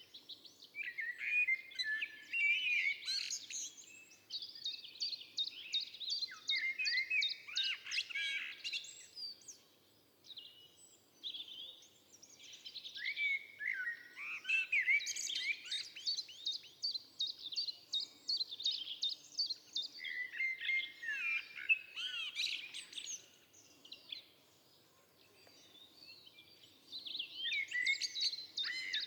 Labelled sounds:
Common Blackbird (Turdus merula)
- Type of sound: song